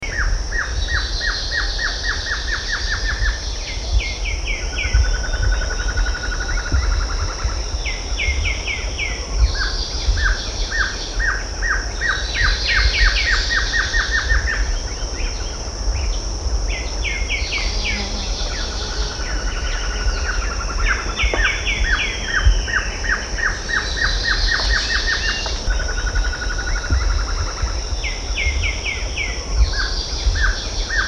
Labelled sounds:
Glossy Antshrike (Sakesphorus luctuosus)
- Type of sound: song
- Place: Mato Grosso; Rio Cristalino, near Cristalino Jungle Lodge, canopy tower, Brazil
- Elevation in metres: 240
- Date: 1996-11-10 07:30